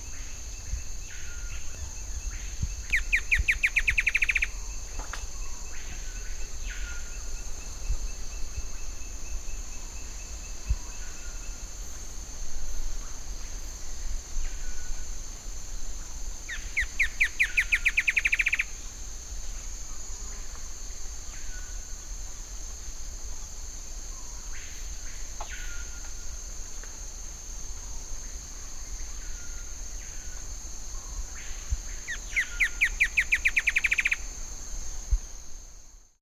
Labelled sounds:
Dugand's Antwren (Herpsilochmus dugandi)